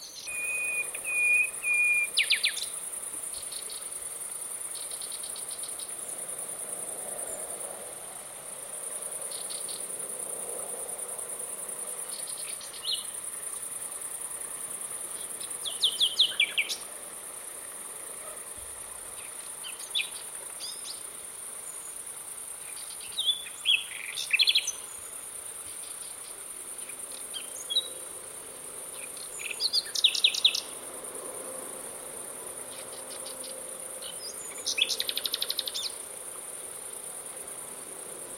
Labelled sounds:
Common Nightingale (Luscinia megarhynchos)
- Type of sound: song
- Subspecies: megarhynchos
- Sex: male
- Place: Casas Novas, Mouriscas, Abrantes, Santarém District, Portugal
- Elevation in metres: 80
- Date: 2013-06-11 21:30